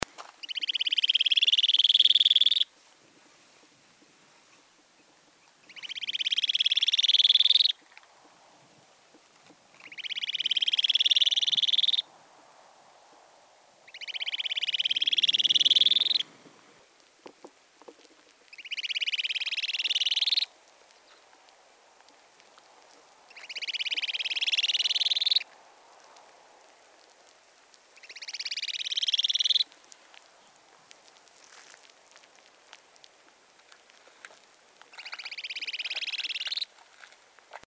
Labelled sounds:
Cordilleran Canastero (Asthenes modesta)
- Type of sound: song
- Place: Mirador area N Ondores, Lago Junin, Junin dept., Peru
- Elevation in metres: 4200
- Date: 2012-06-14 10:55
- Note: Song in response to playback from a bird that was seen well (no rufous visible in tail, making us wonder if it was A. humilis). Very agitated, flying around on rocks amid Ichu grass. Photo: